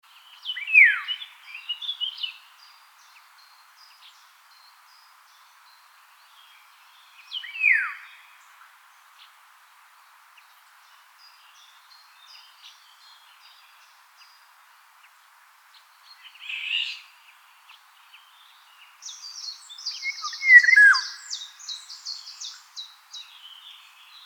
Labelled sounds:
Eurasian Golden Oriole (Oriolus oriolus)
- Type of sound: song
- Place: Augsburg - Siebentischwald -Lech, Germany
- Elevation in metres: 500
- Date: 2011-07-17
- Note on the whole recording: Two birds moving along the river LECH (km 55,0) direction south